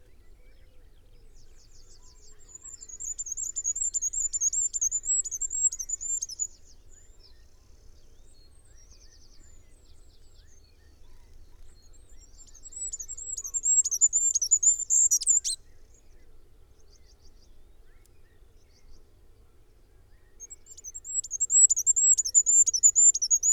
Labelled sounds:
Goldcrest (Regulus regulus)
- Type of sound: song
- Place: Ryedale District (near Helperthorpe), North Yorkshire, England, United Kingdom
- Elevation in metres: 80
- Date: 2015-04-06 06:03
- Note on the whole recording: Goldcrest song ... not filtered ... parabolic ... background noise